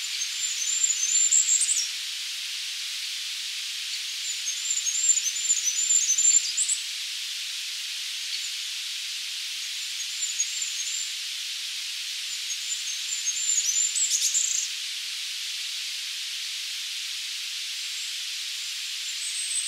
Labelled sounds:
Goldcrest (Regulus regulus)
- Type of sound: song